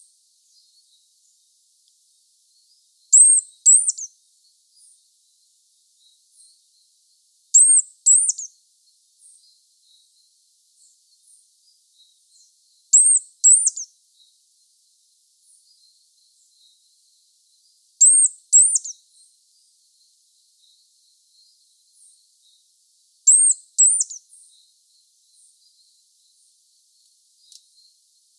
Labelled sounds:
Tawny-rumped Tyrannulet (Phyllomyias uropygialis)
- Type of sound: song